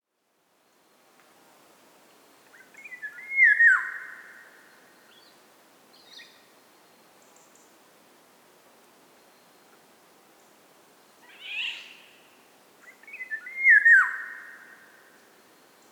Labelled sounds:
Eurasian Golden Oriole (Oriolus oriolus)
- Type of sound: call, song
- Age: adult, juvenile
- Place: Białowieża Forest (near Stare Masiewo), Hajnówka County, Podlaskie Voivodeship, Poland
- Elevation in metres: 170
- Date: 2021-07-24 13:40